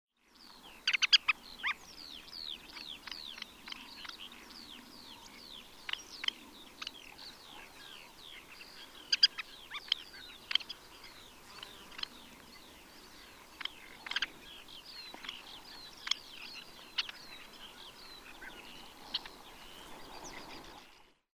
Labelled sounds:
Black-winged Pratincole (Glareola nordmanni)
- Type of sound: call
- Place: Maishukur, Kazakhstan
- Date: 2023-05-29 09:00